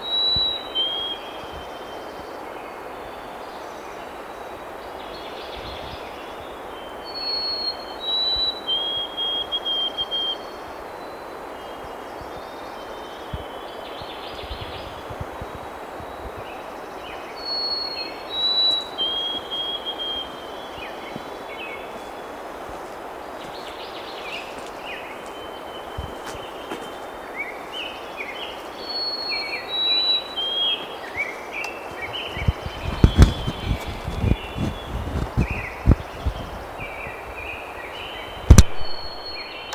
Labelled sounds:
White-throated Sparrow (Zonotrichia albicollis)
- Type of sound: song